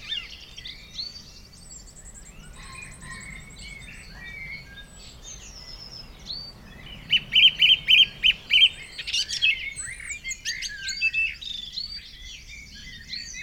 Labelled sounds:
Song Thrush (Turdus philomelos)
- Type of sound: song